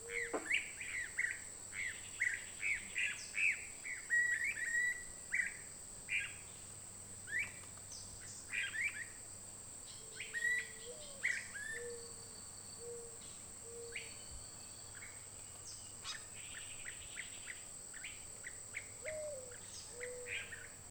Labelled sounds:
Brown-crested Flycatcher (Myiarchus tyrannulus)
- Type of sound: call